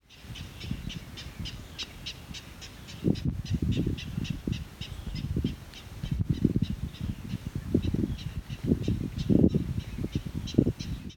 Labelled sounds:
Clapper Rail (Rallus crepitans)
- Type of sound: song
- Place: Edwin B. Forsythe NWR, Ocean Cty, New Jersey, United States
- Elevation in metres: 0
- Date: 2019-10-22 7:50